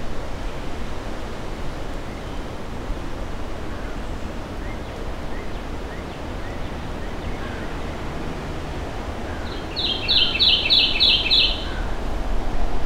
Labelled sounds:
Kentucky Warbler (Geothlypis formosa)
- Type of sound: song